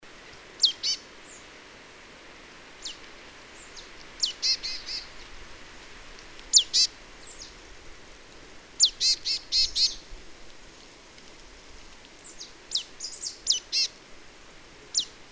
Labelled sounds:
Marsh Tit (Poecile palustris)
- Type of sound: alarm call
- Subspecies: palustris
- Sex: male
- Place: Kruklanki (near Sołtmany), Gołdap County, Warminsko-Mazurskie, Poland
- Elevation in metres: 170
- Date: 2013-03-01 13:00
- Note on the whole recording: still in winter flock with other species